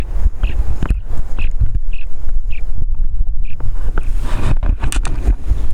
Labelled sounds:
Pectoral Sandpiper (Calidris melanotos)
- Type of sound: flight call
- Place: Ogontz Bay Boat Launch, Delta County, Michigan, United States
- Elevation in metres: 180
- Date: 2023-10-14 08:30